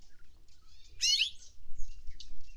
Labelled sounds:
Common Rosefinch (Carpodacus erythrinus)
- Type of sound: call
- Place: Lamaiin Hiid, Saixan-Ovoo, Dundgovi, Mongolia
- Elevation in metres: 1300
- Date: 2023-05-29 05:43